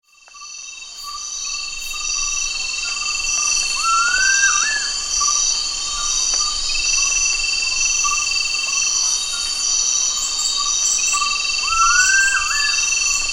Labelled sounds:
Gould's Frogmouth (Batrachostomus stellatus)
- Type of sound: song
- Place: Danum Valley, Sabah, Borneo, Malaysia
- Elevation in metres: 240